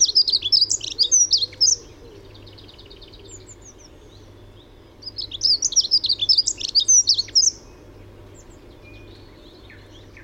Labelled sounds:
Dunnock (Prunella modularis)
- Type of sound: song